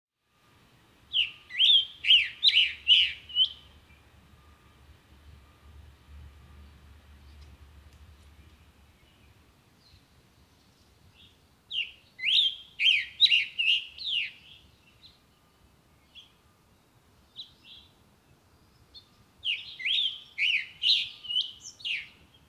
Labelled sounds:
Scarlet Tanager (Piranga olivacea)
- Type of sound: song
- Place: Toronto, Toronto Division, Ontario, Canada
- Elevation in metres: 120
- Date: 2018-05-14 07:00